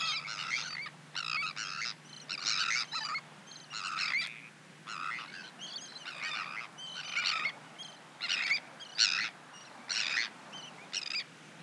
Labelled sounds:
Sandwich Tern (Thalasseus sandvicensis)
- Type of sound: flight call